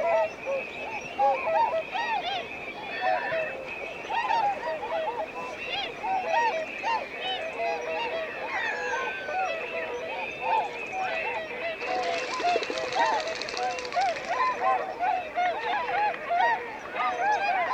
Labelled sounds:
Tundra Swan (Cygnus columbianus)